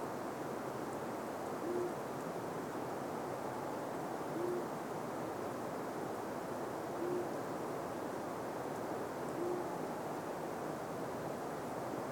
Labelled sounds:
Long-eared Owl (Asio otus)
- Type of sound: song